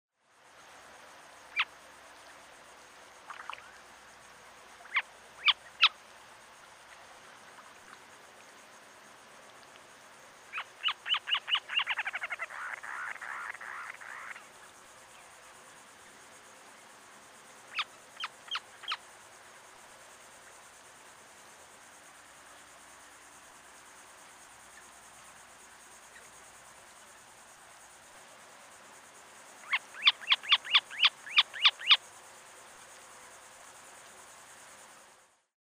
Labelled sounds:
Semipalmated Plover (Charadrius semipalmatus)
- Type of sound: call
- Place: Biolab Road, Canaveral National Seashore, Brevard County, Florida, United States
- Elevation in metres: 0
- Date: 2014-06-09 13:39
- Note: on lagoon shore